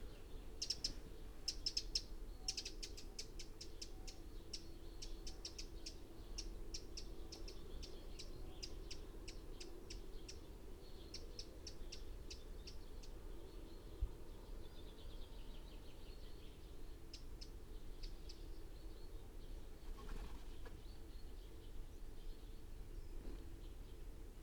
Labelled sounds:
Eurasian Wren (Troglodytes troglodytes)
- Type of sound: call
- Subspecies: troglodytes
- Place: Ryedale District, (near West Lutton), North Yorkshire, England, United Kingdom
- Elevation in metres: 100
- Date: 2021-02-01 08:53